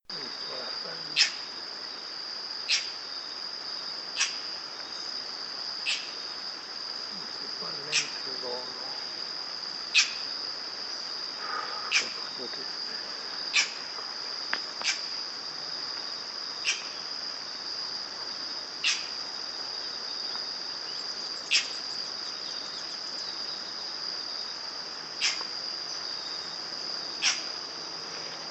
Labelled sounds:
Thrush-like Wren (Campylorhynchus turdinus)
- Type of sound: call
- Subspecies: hypostictus
- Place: Wildsumaco, 5km NW Guagua Sumaco, Napo, Ecuador
- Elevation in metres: 1200
- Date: 2013-07-05 16:30
- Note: Single bird high up in a palm tree in secondary habitat along the road